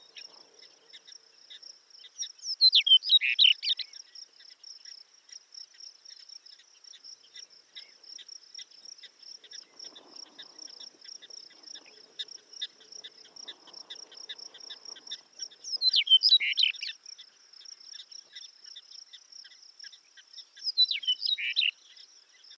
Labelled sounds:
Chestnut-collared Longspur (Calcarius ornatus)